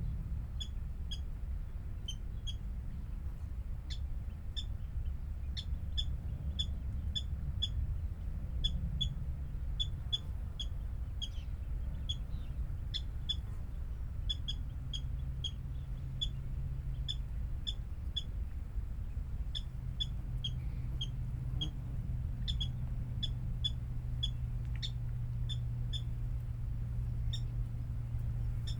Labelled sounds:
Water Rail (Rallus aquaticus)
- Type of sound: call